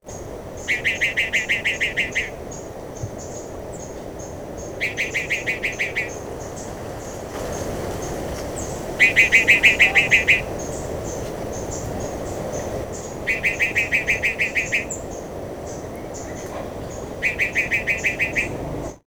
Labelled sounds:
Mangrove Vireo (Vireo pallens)
- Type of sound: song
- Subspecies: semiflavus
- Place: Localidad Sendero Manglar al Este de Sisal, Mexico
- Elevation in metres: 0
- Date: 2024-01-21 09:00